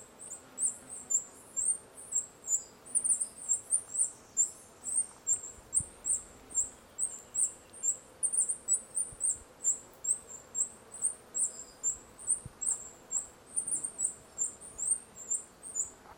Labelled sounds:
Grey-chinned Hermit (Phaethornis griseogularis)
- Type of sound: song